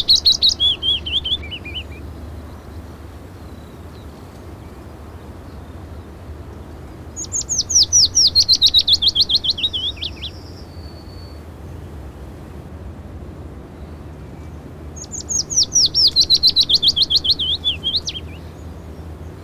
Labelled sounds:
Willow Warbler (Phylloscopus trochilus)
- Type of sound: song